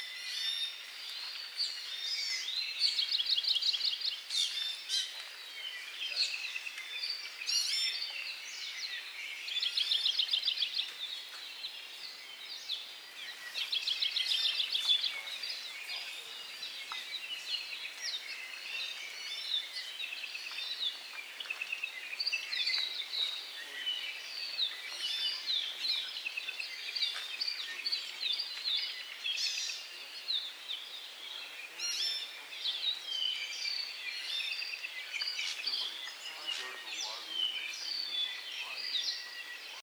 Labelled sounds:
Hawaii Creeper (Loxops mana)
- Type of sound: song